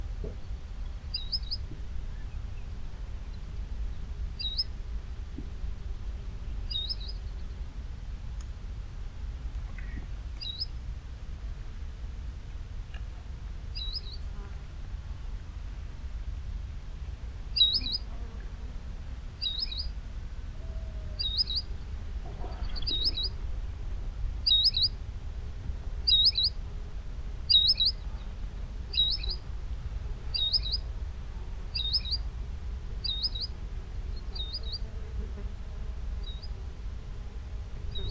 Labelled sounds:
Tawny Pipit (Anthus campestris)
- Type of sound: song
- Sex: male
- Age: adult
- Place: Vezzano, Autonomous Province of Trento, Trentino-South Tyrol, Italy
- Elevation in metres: 1600
- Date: 2022-06-08 08:00